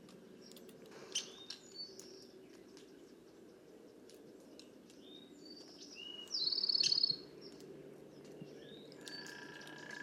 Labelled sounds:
Ladder-backed Woodpecker (Dryobates scalaris)